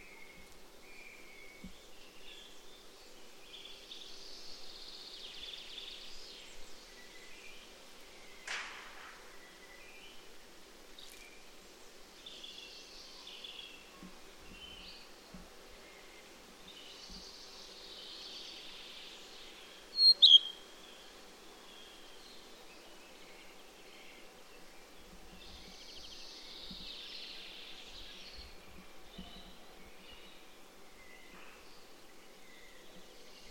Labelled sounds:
Common Redstart (Phoenicurus phoenicurus)